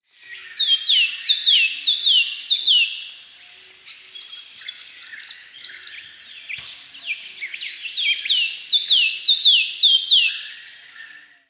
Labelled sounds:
Leaden Flycatcher (Myiagra rubecula)
- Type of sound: song
- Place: Dunn's Swamp, near Rylstone, NSW, Australia
- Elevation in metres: 650
- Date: 2014-11-04 08:30